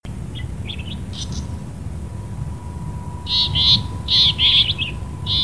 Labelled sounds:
Cape Bulbul (Pycnonotus capensis)
- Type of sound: call
- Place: Stellenbosch, Cape Winelands, Western Cape, South Africa
- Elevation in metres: 280
- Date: 2016-01-21 08:30